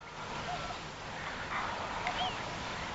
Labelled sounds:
Eurasian Hoopoe (Upupa epops)
- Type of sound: song
- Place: Russian Federation Stemasy, Russian Federation
- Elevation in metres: 110
- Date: 2012-07-27